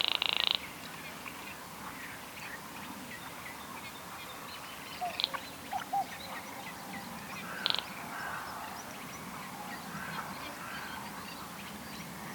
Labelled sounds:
Baillon's Crake (Zapornia pusilla)
- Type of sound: song
- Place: Wuustwezel, Antwerpen, Vlaanderen, Belgium
- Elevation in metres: 10
- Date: 2019-06-30 00:00